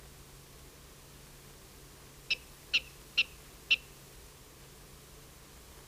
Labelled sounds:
Water Rail (Rallus aquaticus)
- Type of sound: nocturnal flight call
- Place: Neu Wulmstorf (Harburg, Niedersachsen), Germany
- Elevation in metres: 10
- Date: 2022-05-02 00:50